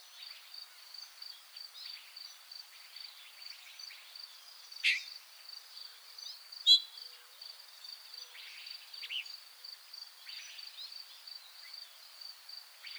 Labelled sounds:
Hooded Oriole (Icterus cucullatus)